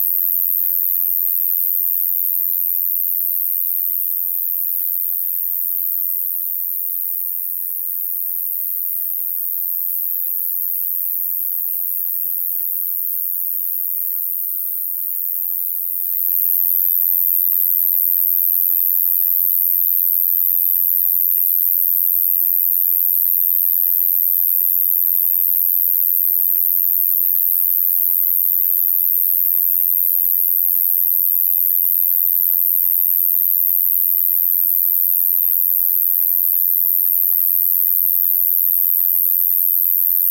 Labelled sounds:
Large Conehead (Ruspolia nitidula)
- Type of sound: calling song